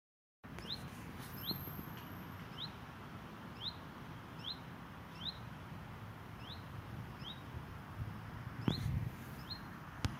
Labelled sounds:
Common Chiffchaff (Phylloscopus collybita)
- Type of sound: call
- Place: Parco Montefalco (near Arezzo), Provincia di Arezzo, Toscana, Italy
- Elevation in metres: 260
- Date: 2023-01-16 12:00